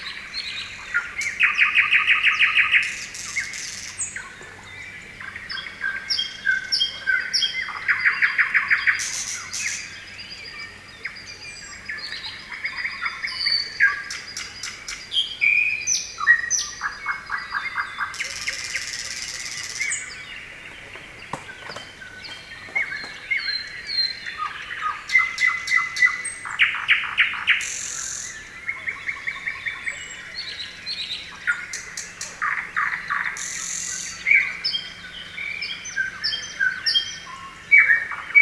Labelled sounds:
Thrush Nightingale (Luscinia luscinia)
- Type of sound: song